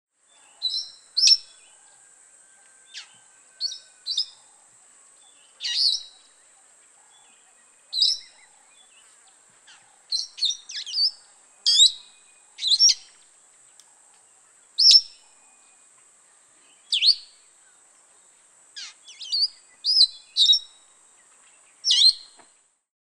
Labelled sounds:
Meyer's Parrot (Poicephalus meyeri)
- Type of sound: call
- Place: Okavango river area, Caprivi strip, Namibia
- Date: 2016-11-17 11:00